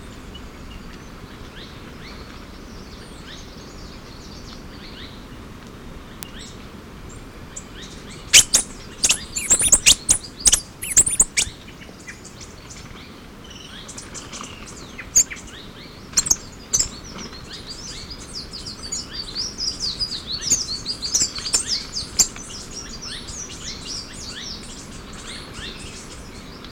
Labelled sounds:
Lacrimose Mountain Tanager (Anisognathus lacrymosus)
- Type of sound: song